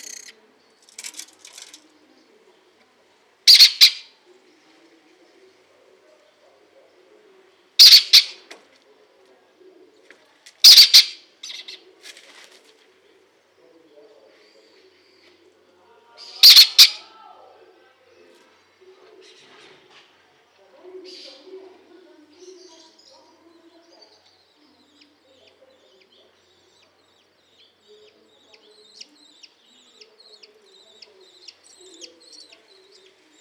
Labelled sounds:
Lesser Kestrel (Falco naumanni)